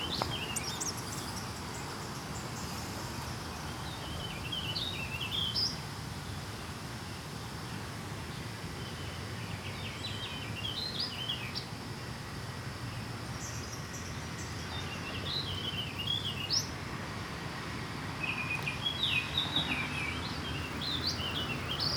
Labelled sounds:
Warbling Vireo (Vireo gilvus)
- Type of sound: "dawn" song
- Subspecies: gilvus
- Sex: male
- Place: 10 (near Bossier City), Bossier Parish, Louisiana, United States
- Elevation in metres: 50
- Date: 2015-05-31 06:12
- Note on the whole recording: Fol XC322270. A little better comparatively- still a "c"?